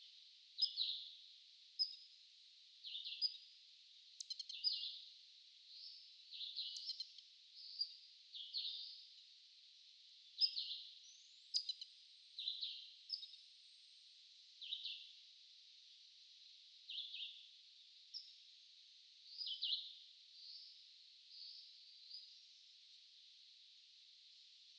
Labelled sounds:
Chivi Vireo (Vireo chivi)
- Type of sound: song